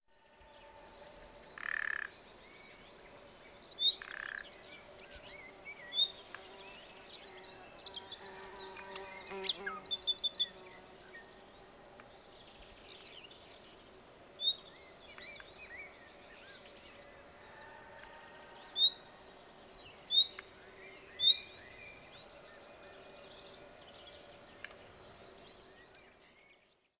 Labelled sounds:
Common Nightingale (Luscinia megarhynchos)
- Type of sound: alarm call, call
- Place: Saint-Vallier-de-Thiey, Alpes-Maritimes, Provence-Alpes-Côte d'Azur, France
- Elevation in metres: 950
- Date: 2015-05-09 10:30